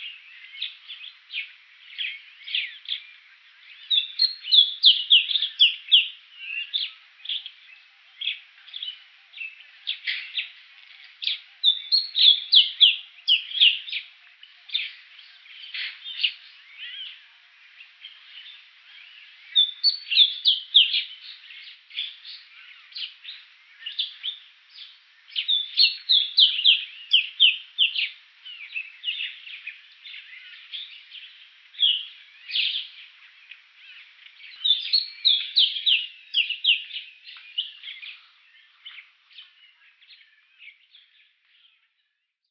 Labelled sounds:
Splendid Sunbird (Cinnyris coccinigastrus)
- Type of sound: song